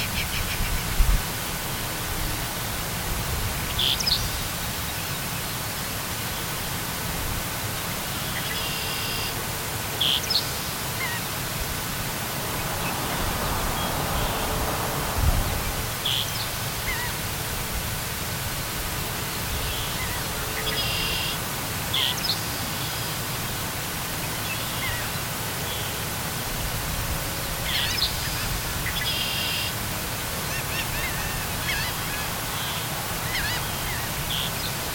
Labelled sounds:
Seaside Sparrow (Ammospiza maritima)
- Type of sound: song